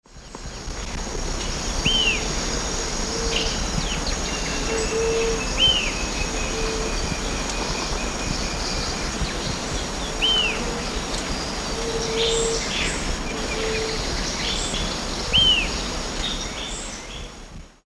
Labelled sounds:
Sooty-crowned Flycatcher (Myiarchus phaeocephalus)
- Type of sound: call
- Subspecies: phaeocephalus
- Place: Loja: SW of Zapotillo, Ecuador
- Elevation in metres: 150